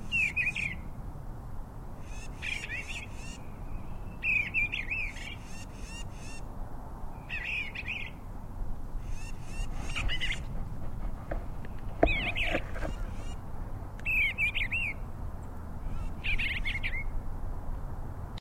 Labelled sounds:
Eastern Bluebird (Sialia sialis)
- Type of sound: song